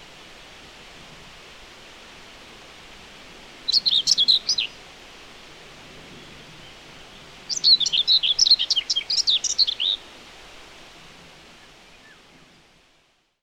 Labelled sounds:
Common Whitethroat (Curruca communis)
- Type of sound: song